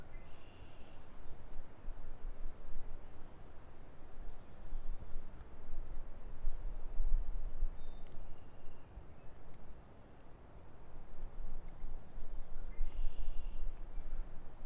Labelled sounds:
Black-and-white Warbler (Mniotilta varia)
- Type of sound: song
- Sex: male
- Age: adult
- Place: Trent University Nature Areas (near Peterborough), Peterborough County, Ontario, Canada
- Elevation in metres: 220
- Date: 2020-05-07 07:30